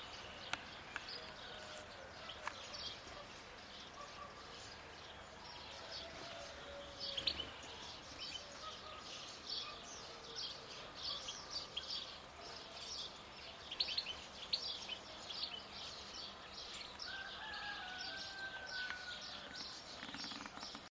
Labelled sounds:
European Goldfinch (Carduelis carduelis)
- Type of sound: song